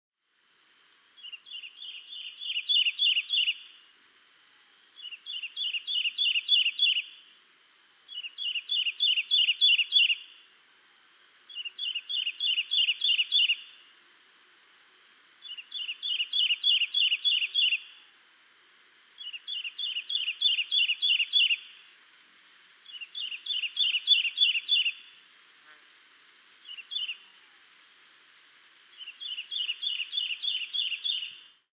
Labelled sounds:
Lemon-chested Greenlet (Hylophilus thoracicus)
- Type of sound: song
- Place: Mozeskreek area, W Suriname, Suriname
- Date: 2010-03-14